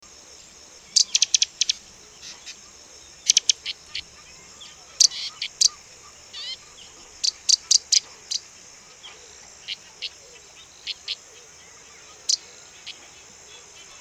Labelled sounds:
Ethiopian Cisticola (Cisticola lugubris)
- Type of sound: song
- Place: Lake Ziway, Ethiopia
- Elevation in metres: 1600
- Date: 2014-12-29 17:20
- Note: song while perched from the same bird as in XC210039, in response to playback